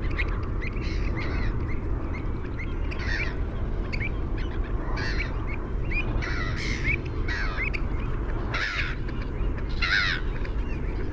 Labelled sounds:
Pied Avocet (Recurvirostra avosetta)
- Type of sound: call